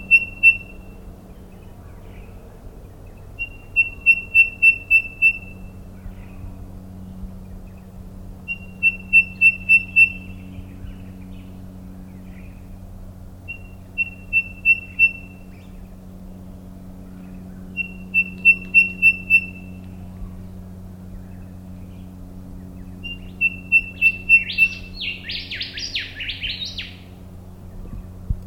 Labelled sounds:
Eastern Yellow Robin (Eopsaltria australis)
- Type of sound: call